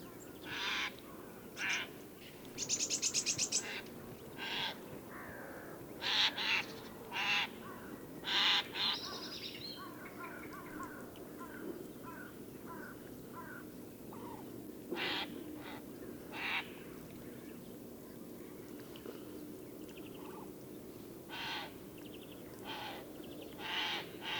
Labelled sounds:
Eurasian Jay (Garrulus glandarius)
- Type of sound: song
- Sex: male
- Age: adult
- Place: Høsbjør, Ringsaker, County of Hedmark, Norway
- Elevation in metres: 150
- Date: 2023-04-04 13:55